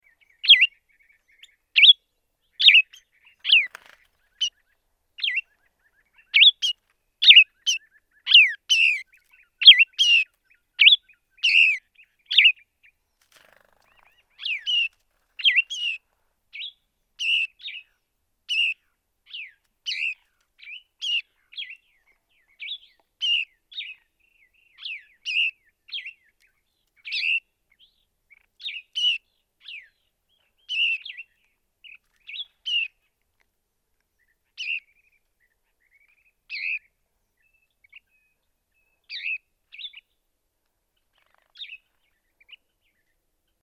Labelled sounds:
Grey Vireo (Vireo vicinior)
- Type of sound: song
- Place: Brewsters Ridge, Mesa Co., Colorado, United States
- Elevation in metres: 1500
- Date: 2012-05-28 07:10
- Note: natural vocalization; song from both male and female birds perched close to each other in a nearby juniper tree. The male bird is giving the clearer, louder notes, while the female gives the buzzier, quieter, and less variable notes, as well as the short evenly pitched ones thrown in every now and then.They typically moved around as a pair, with the female bird flying after the male when he flew